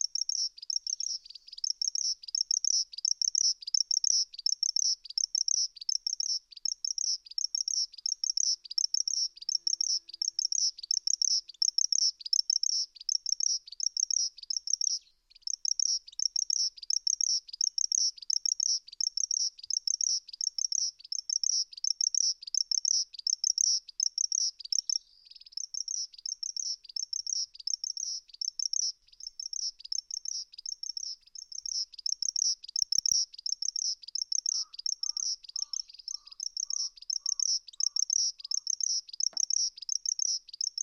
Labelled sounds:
Spotted Bush Warbler (Locustella thoracica)
- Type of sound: song